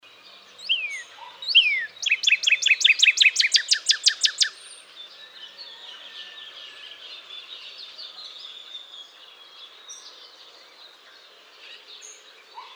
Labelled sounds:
Northern Cardinal (Cardinalis cardinalis)
- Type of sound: song
- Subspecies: affinis
- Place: Alamos, Sonora, Mexico
- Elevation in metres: 300
- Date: 2016-03-20 14:49
- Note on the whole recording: adult male singing from several exposed perched on top of a medium-height tree in a residential area; Individual No 2 recorded on this date